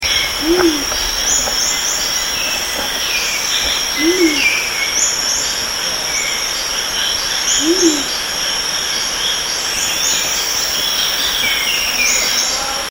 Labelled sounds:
Yellow-breasted Fruit Dove (Ptilinopus occipitalis)
- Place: Hamut Camp #1, Baliuag, Sierra Madre Mountains, Luzon, Philippines
- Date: 2009-05-16 07:00